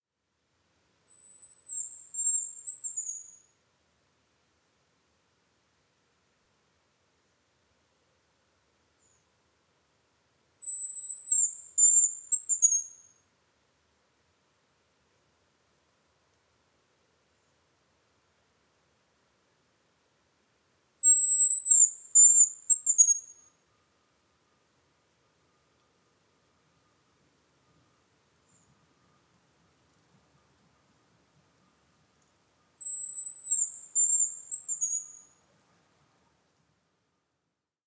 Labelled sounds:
Hazel Grouse (Tetrastes bonasia)
- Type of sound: song
- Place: Bullmark, Umeå Municipality, Västerbotten County, Sweden
- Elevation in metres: 70
- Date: 2022-10-17 06:00